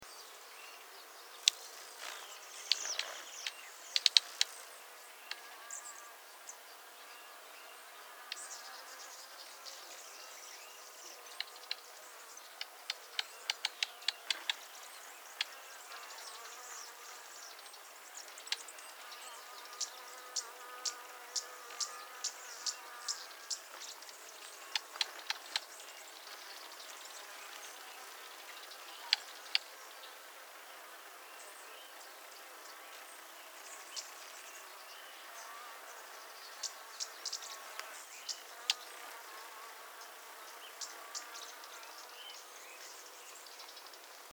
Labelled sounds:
Spot-throated Hummingbird (Thaumasius taczanowskii)
- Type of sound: call
- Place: NW of San Marcos, Cajamarca, Peru
- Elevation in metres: 2500
- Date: 2010-01-15 13:50
- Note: Quiet calls given from a foraging bird at close range (<10 meters); the bird was visiting mint flowers about at about a meter high